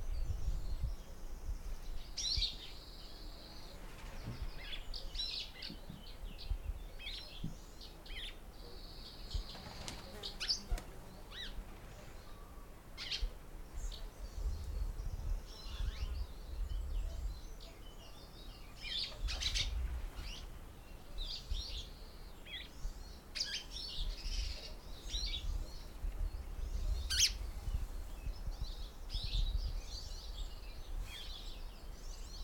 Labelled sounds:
Rock Sparrow (Petronia petronia)
- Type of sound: call